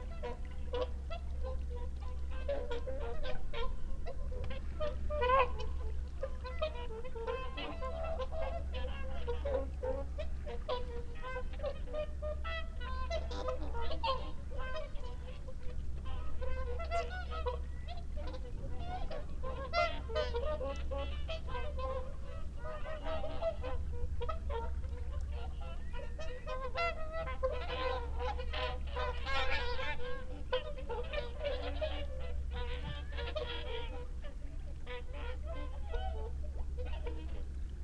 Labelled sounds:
Whooper Swan (Cygnus cygnus)